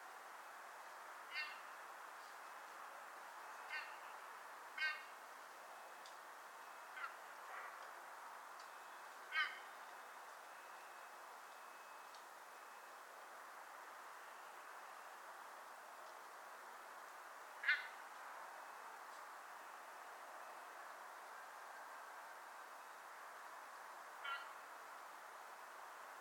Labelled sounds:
Egyptian Goose (Alopochen aegyptiaca)
- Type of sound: nocturnal flight call
- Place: Coulaines, Sarthe, Pays de la Loire, France
- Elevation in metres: 50
- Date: 2023-08-07 05:00